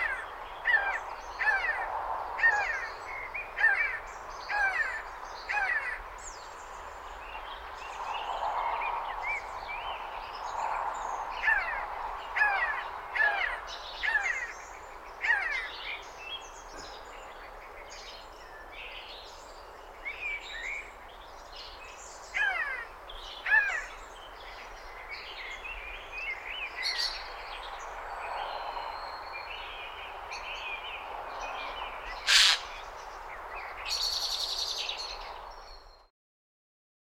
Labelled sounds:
Eurasian Jay (Garrulus glandarius)